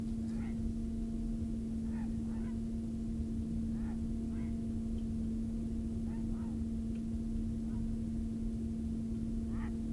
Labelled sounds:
Grey Heron (Ardea cinerea)
- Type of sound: nocturnal flight call
- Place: Arrondissement de Carpentras (near Bédoin), Vaucluse, Provence-Alpes-Côte d'Azur, France
- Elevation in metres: 340
- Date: 2022-02-28 21:30
- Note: Seems like a group of geese or ducks ?? Nocturnal Flight Call